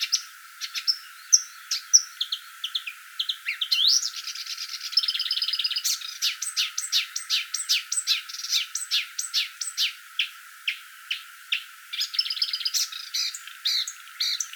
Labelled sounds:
Marsh Warbler (Acrocephalus palustris)